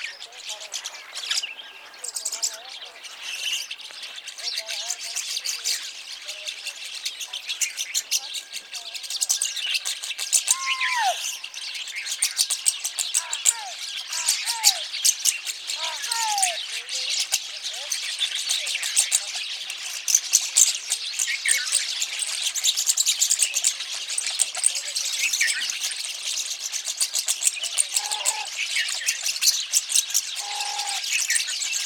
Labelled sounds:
Rosy Starling (Pastor roseus)
- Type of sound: song